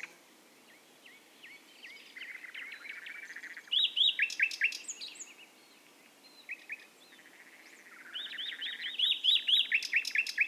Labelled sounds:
Common Nightingale (Luscinia megarhynchos)
- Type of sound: song